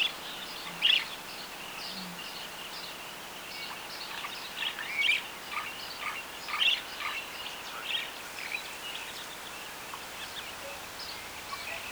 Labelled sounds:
Budgerigar (Melopsittacus undulatus)